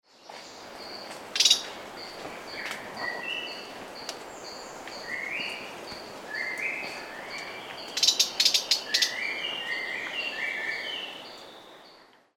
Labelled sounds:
Malagasy Brush Warbler (Nesillas typica)
- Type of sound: call
- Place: Ranomafana National Park, Madagascar
- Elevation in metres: 950
- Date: 2012-11-20 12:00